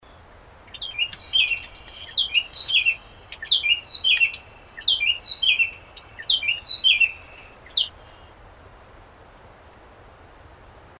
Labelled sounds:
Grey-breasted Wood Wren (Henicorhina leucophrys)
- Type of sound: song
- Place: Florencia, Caquetá, Colombia
- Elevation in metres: 1400
- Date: 2020-06-13 11:30